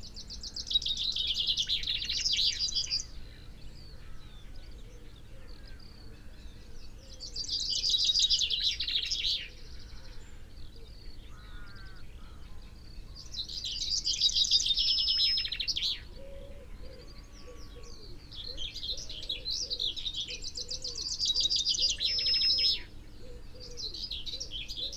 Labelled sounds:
Common Whitethroat (Curruca communis)
- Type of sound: song